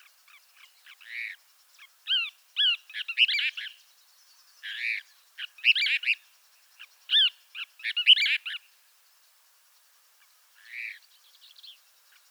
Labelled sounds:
Cassin's Kingbird (Tyrannus vociferans)